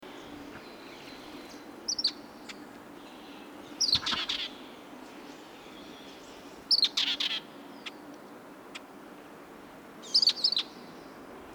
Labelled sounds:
Acacia Tit (Melaniparus thruppi)
- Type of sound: call
- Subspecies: barakae
- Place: Baringo Cliffs, Lake Baringo, Kenya
- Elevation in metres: 1000
- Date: 2018-11-04 09:00